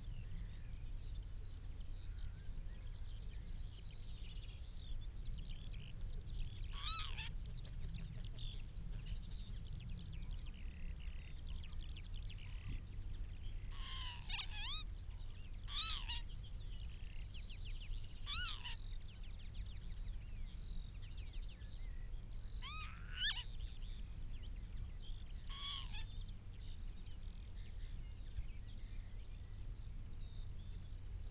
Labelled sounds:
Northern Lapwing (Vanellus vanellus)